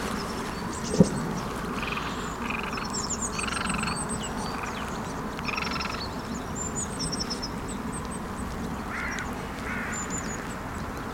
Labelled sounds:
Great Egret (Ardea alba)
- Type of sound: alarm call, flight call
- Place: Plan d'eau de Sougé (near Sougé), Loir-et-Cher, Centre-Val de Loire, France
- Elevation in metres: 60
- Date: 2021-12-31 11:00